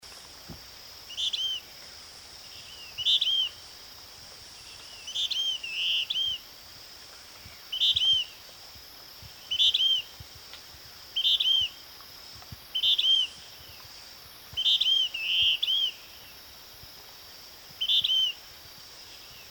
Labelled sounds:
Yellow-bellied Elaenia (Elaenia flavogaster)
- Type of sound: song
- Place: Cockscomb Basin Jaguar Preserve, Dangriga Prov., Belize
- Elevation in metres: 70
- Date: 1994-03-15
- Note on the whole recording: Natural pre-dawn song (still very dark)